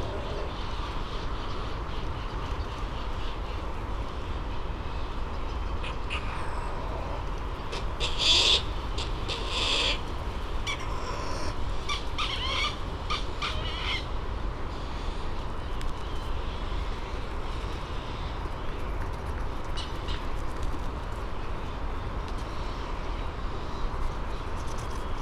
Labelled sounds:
Bonin Petrel (Pterodroma hypoleuca)